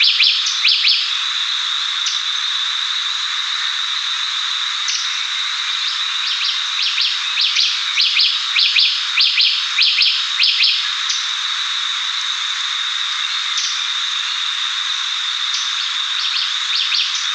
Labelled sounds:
Evergreen Forest Warbler (Bradypterus lopezi)
- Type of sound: song